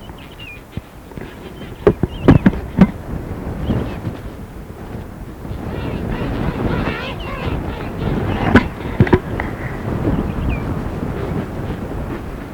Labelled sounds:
King Penguin (Aptenodytes patagonicus)
- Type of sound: call